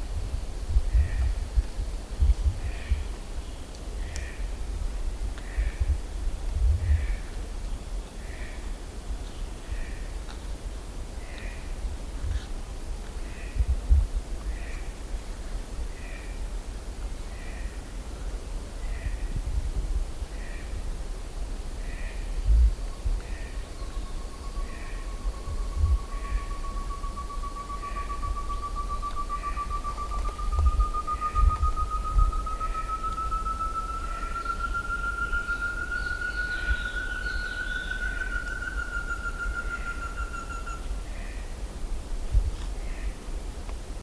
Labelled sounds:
Cryptic Antthrush (Chamaeza meruloides)
- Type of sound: song